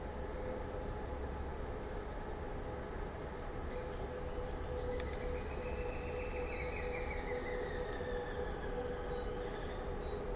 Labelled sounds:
Amazonian Barred Woodcreeper (Dendrocolaptes certhia)
- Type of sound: song
- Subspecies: medius
- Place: Moju, Para, Brazil
- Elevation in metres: 10
- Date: 2013-09-14 05:30
- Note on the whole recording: seemed to be in response to a second bird singing close by, so presumably this initiated a playback style response